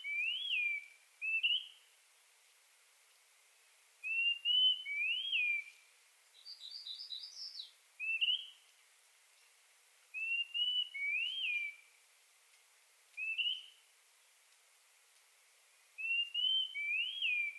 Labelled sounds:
Greater Pewee (Contopus pertinax)